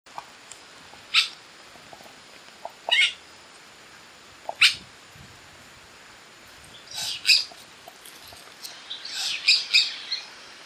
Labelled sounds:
Yellow-rumped Cacique (Cacicus cela)
- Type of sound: song
- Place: Varjão, Goiás, Brazil
- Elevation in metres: 600
- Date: 2017-07-02 11:11